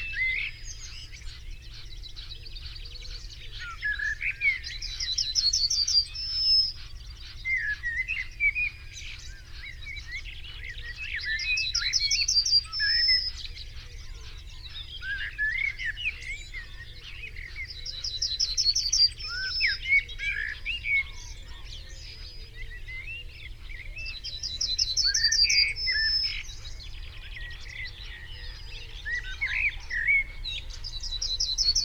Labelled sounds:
Yellowhammer (Emberiza citrinella)
- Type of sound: song